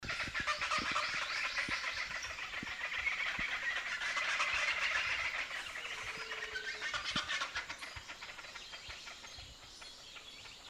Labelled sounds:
West Mexican Chachalaca (Ortalis poliocephala)
- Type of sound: call
- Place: Laguna la María, Comala, Colima, Mexico
- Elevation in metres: 1400
- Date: 2015-08-09 07:30